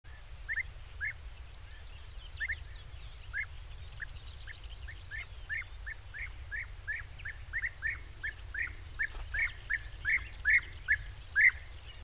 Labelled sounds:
European Bee-eater (Merops apiaster)
- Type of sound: flight call
- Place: el planerón, belchite, zaragoza, aragón, Spain
- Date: 2017-04-24
- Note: Grabado en una pequeña charca rodeada de tarays situada en una estepa árida